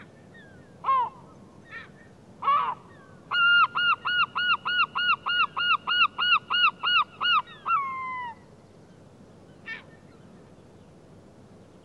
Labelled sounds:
European Herring Gull (Larus argentatus)
- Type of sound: flight call